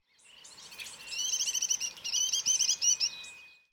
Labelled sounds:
Silvereye (Zosterops lateralis)
- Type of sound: call
- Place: Pitt Town Bottoms, New South Wales, Australia
- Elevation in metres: 10
- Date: 2013-11-09 08:30
- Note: 'Laughing' call